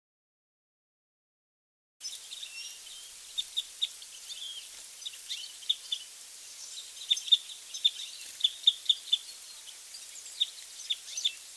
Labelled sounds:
Red Crossbill (Loxia curvirostra)